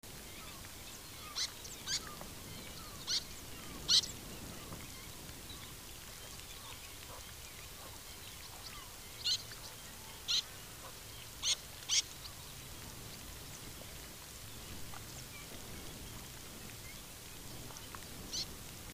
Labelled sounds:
Little Tern (Sternula albifrons)
- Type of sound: flight call
- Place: salinas de bonanza, sanlúcar de barrameda, cádiz, andalucía, Spain
- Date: 2016-06-18